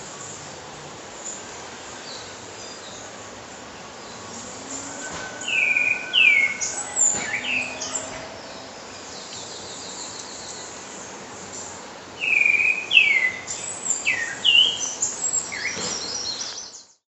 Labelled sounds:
Grey Trembler (Cinclocerthia gutturalis)
- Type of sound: song